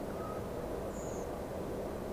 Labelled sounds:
Redwing (Turdus iliacus)
- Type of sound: flight call, nocturnal flight call
- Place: Lattes, Hérault, Occitanie, France
- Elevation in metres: 10
- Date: 2020-04-04 02:00